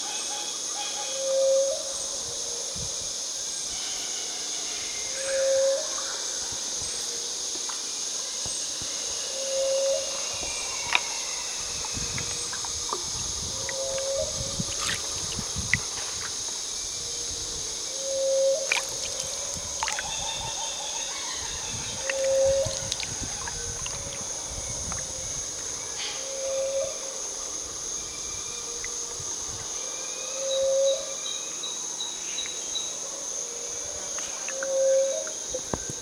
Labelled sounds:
Grey-fronted Dove (Leptotila rufaxilla)
- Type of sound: call
- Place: Uarini, State of Amazonas, Brazil
- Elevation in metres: 40
- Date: 2018-04-05 08:00